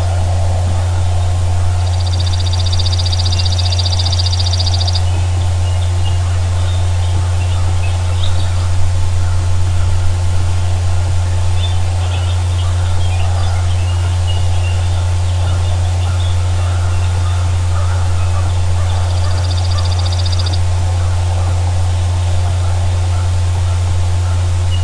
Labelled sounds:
Chipping Sparrow (Spizella passerina)
- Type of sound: song